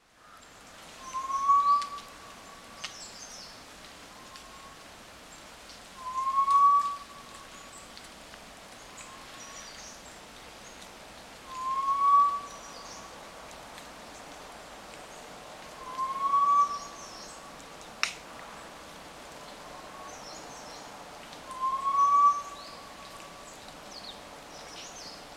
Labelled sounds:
Hill Partridge (Arborophila torqueola)
- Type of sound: song
- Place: Sindhupalchok (near Helambu), Bagmati, Central Region, Nepal
- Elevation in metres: 3500
- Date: 2013-03-08 08:30